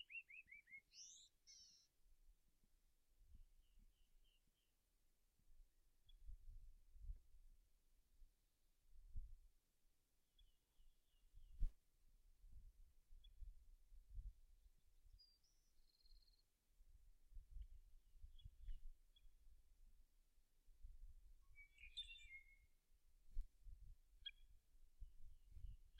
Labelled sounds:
Canyon Wren (Catherpes mexicanus)
- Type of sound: song